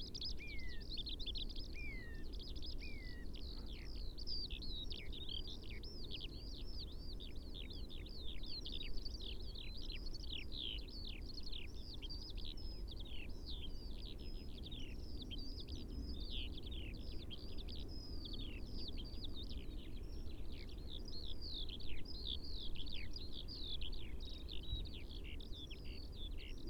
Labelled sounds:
Eurasian Skylark (Alauda arvensis)
- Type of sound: song